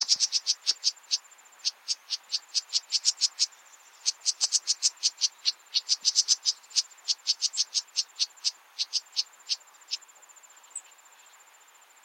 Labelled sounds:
House Wren (Troglodytes aedon)
- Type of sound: call
- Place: Richardson Nature Center, Hennepin, Minnesota, United States
- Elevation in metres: 270
- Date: 2010-08-15 08:47
- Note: excessive filtering